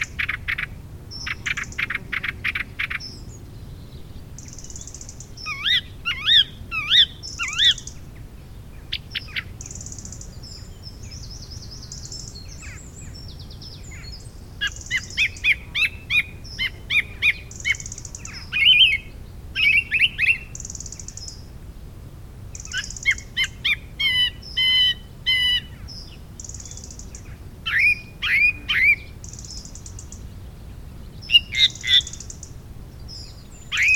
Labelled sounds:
Song Thrush (Turdus philomelos)
- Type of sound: song